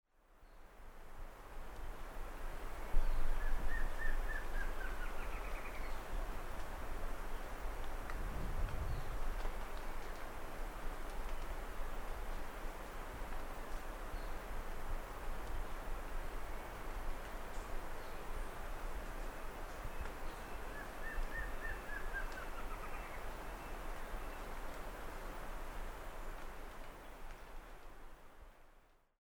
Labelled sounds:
Plain Antvireo (Dysithamnus mentalis)
- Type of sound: song
- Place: Reserva Forestal Protectora Cuenca Alta Río Mocoa- Campucana Mocoa, Putumayo, Colombia
- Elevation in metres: 1300
- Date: 2016-07-18 09:00